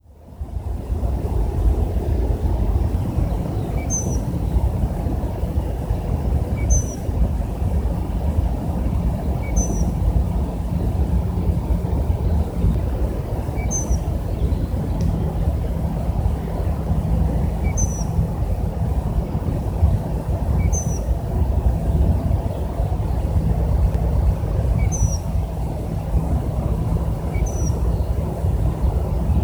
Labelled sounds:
Iberian Grey Shrike (Lanius meridionalis)
- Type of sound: song
- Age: adult
- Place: Arrondissement d'Arles (near Arles), Bouches-du-Rhone, Provence-Alpes-Côte d'Azur, France
- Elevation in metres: 0
- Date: 2024-03-21 07:00